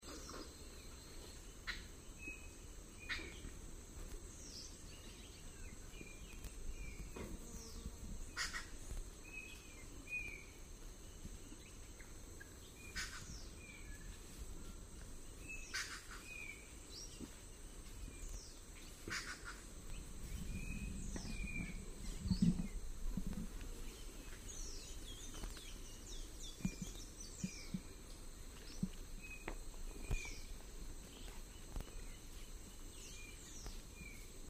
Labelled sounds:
Band-backed Wren (Campylorhynchus zonatus)
- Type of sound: song
- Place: El canon del Rio Claro, Antioquia, Colombia
- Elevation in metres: 300
- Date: 2012-09-07 07:33